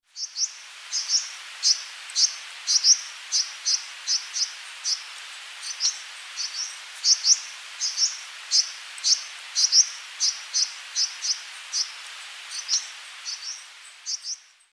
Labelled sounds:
Pale-footed Swallow (Orochelidon flavipes)
- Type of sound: flight call
- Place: Napo: Sierra Azul, Ecuador
- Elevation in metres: 2200